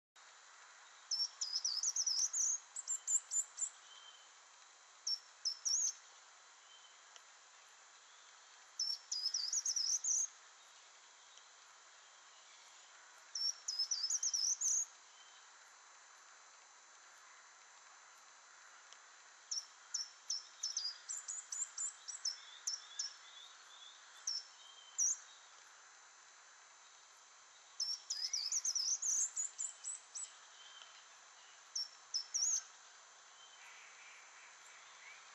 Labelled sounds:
Short-toed Treecreeper (Certhia brachydactyla)
- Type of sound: song
- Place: Marbæk plantage, Esbjerg Municipality, Region Syddanmark, Denmark
- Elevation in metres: 20
- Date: 2009-04-21